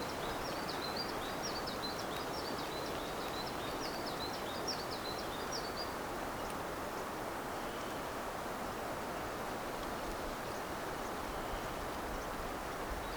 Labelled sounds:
Common Chiffchaff (Phylloscopus collybita)
- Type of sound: song